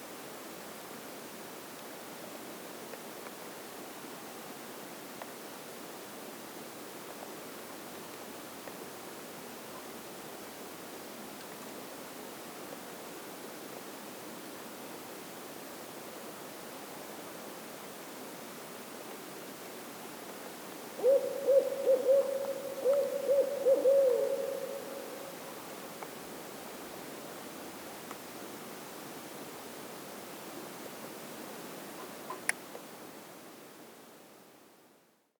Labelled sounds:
Barred Owl (Strix varia)
- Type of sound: song